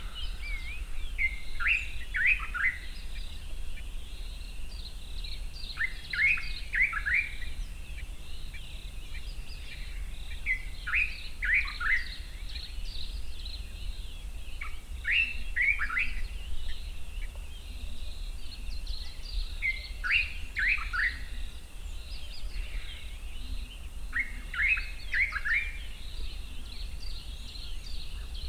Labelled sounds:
Dark-capped Bulbul (Pycnonotus tricolor)
- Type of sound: song
- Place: Mpala Safari Lodge, South Africa
- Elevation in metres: 360
- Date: 2018-11-11 05:47